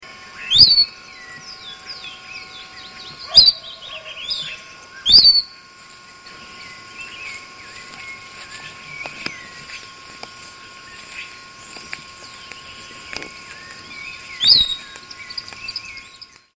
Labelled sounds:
Piratic Flycatcher (Legatus leucophaius)
- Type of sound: song
- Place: Hotel Donati, Itatiaia NP, Rio de Janeiro state, Brazil
- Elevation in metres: 950